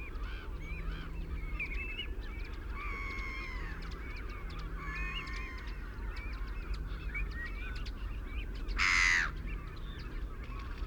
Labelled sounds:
Black-headed Gull (Chroicocephalus ridibundus)
- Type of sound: call